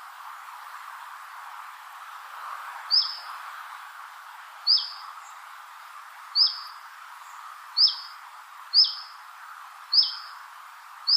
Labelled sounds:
Common Chiffchaff (Phylloscopus collybita)
- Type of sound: call